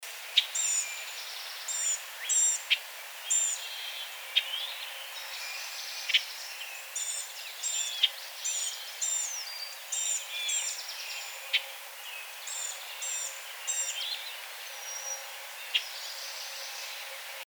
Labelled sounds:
Orchard Oriole (Icterus spurius)
- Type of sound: call
- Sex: male
- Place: Elsen's Hill, DuPage County, Illinois, United States
- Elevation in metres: 240
- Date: 2016-05-27 06:41
- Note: Chak calls from a first-year male